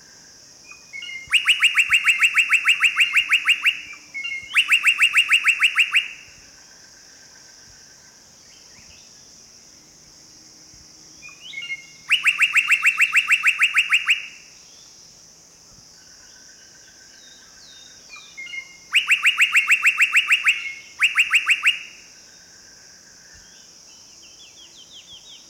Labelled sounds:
Greater Racket-tailed Drongo (Dicrurus paradiseus)
- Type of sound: song